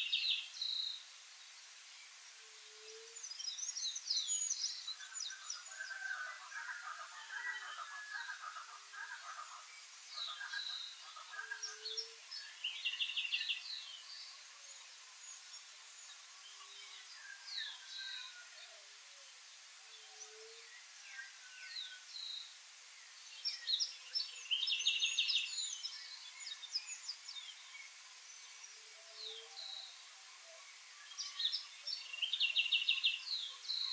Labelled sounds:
House Wren (Troglodytes aedon)
- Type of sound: dawn song